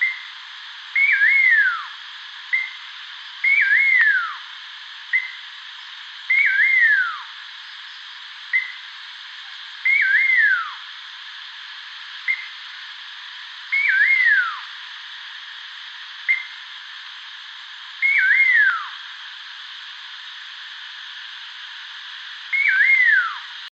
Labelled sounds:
Great Eared Nightjar (Lyncornis macrotis)
- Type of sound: song